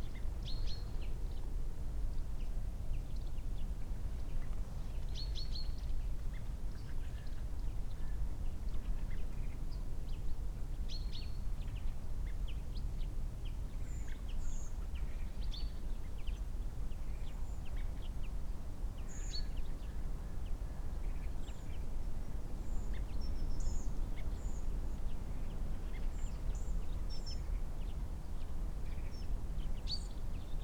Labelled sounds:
Redwing (Turdus iliacus)